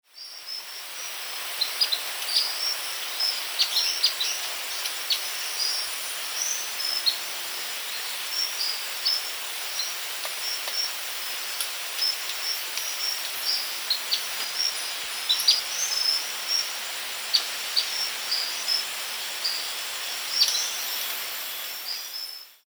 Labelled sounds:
Plain Xenops (Xenops minutus)
- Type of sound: call
- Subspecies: littoralis
- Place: Esmeraldas: Playa de Oro, village and vicinity, Río Santiago, Ecuador
- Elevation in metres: 80
- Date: 1997-06-05